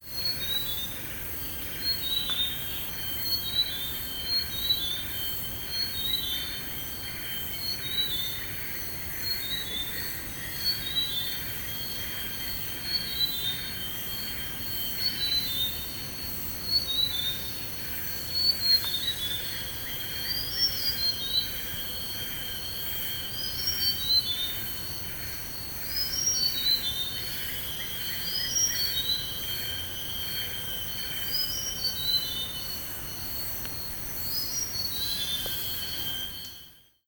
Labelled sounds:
Fulvous-chested Jungle Flycatcher (Cyornis olivaceus)
- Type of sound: song
- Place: Sungai Wain Protection Forest, East Kalimantan, Borneo, Indonesia
- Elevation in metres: 100
- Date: 2015-03-29 17:00
- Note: Range-extension of this species in Borneo